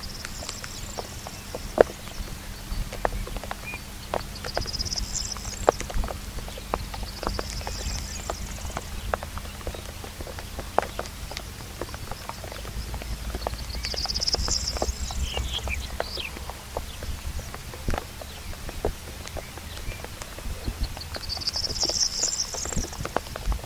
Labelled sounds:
Black-headed Bunting (Emberiza melanocephala)
- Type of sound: song